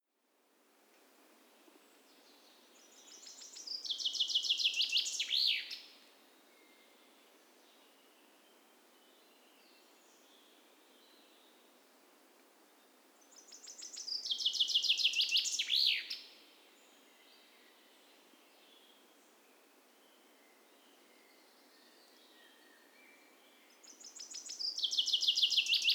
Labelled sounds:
Common Chaffinch (Fringilla coelebs)
- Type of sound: song
- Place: Gmina Wyry (near Tychy), Powiat mikołowski, śląskie, Poland
- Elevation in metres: 260
- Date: 2020-06-29 20:20
- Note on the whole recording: Mixed forest, high pass filter 250 Hz 48 dB, ZOOM H1n